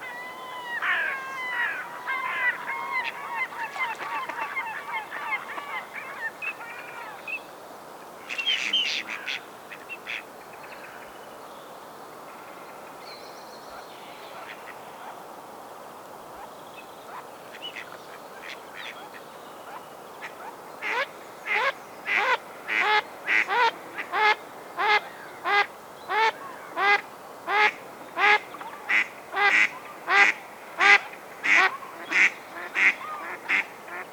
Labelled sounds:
Mallard (Anas platyrhynchos)